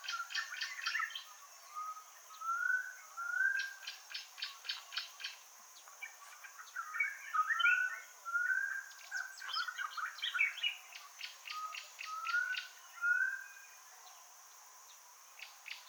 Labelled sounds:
Black Cuckoo (Cuculus clamosus)
- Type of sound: song